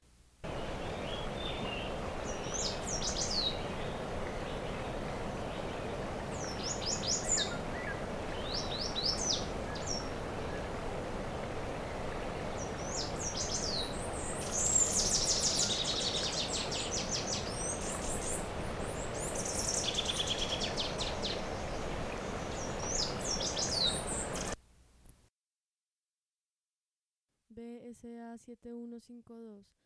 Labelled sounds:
Dusky-headed Brushfinch (Atlapetes fuscoolivaceus)
- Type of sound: call, song
- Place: PNN Cueva de los Guácharos, Acevedo, Huila, Colombia
- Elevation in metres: 1810
- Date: 2001-11-01